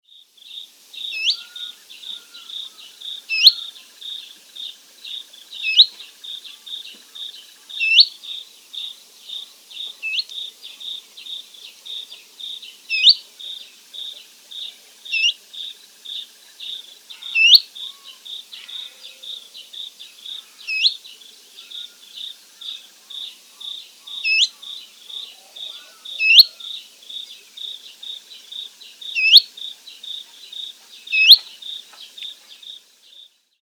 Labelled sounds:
Willow Warbler (Phylloscopus trochilus)
- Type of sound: call
- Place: Bushwillow Estate, Vaalkop Dam Nature Reserve, near Beestekraal, North West, South Africa
- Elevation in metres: 1000
- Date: 2015-12-27 05:30
- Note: Calling for long periods at dawn